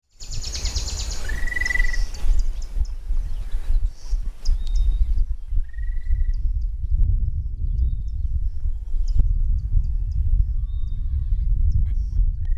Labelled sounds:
Brubru (Nilaus afer)
- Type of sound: call
- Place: Lake Manyara Ranch, Tanzania
- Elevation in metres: 1020
- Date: 2010-11-14 13:00